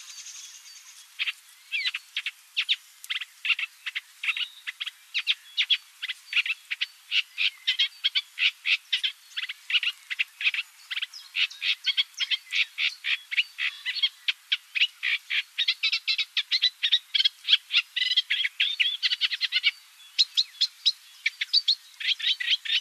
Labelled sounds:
Eurasian Reed Warbler (Acrocephalus scirpaceus)
- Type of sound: song